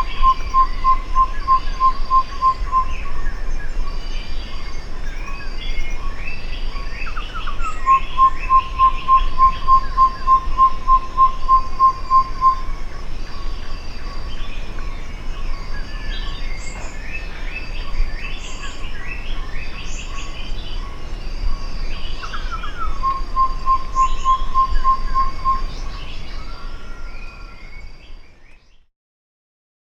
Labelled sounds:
Black-throated Babbler (Stachyris nigricollis)
- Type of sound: song